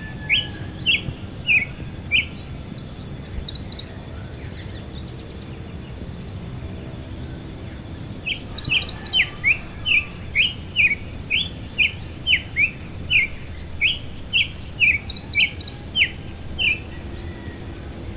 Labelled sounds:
Slate-throated Whitestart (Myioborus miniatus)
- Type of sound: song